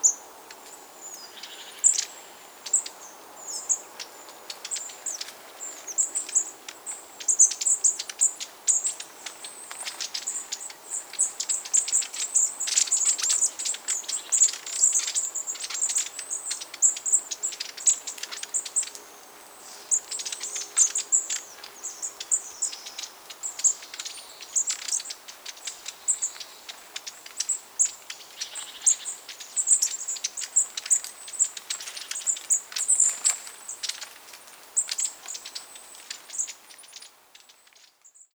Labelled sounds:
Long-tailed Tit (Aegithalos caudatus)
- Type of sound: call